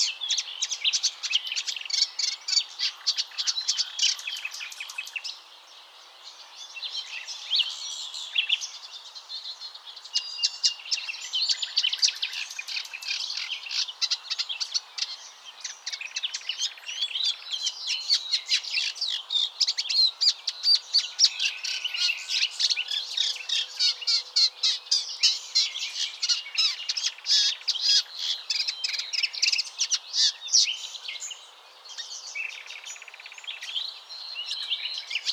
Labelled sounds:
Eurasian Reed Warbler (Acrocephalus scirpaceus)
- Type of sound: song